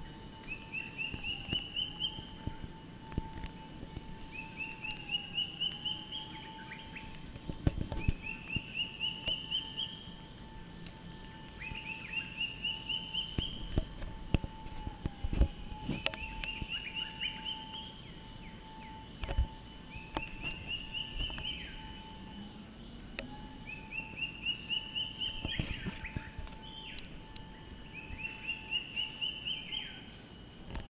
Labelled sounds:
Square-tailed Drongo-Cuckoo (Surniculus lugubris)
- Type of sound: song